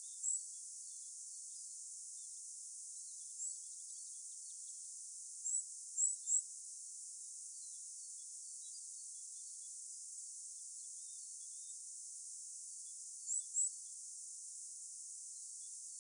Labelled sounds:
Goldcrest (Regulus regulus)
- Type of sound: call